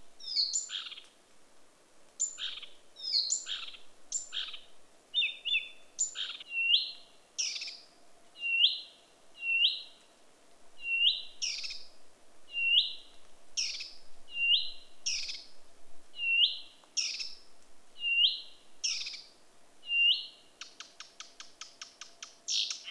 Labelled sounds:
Blyth's Reed Warbler (Acrocephalus dumetorum)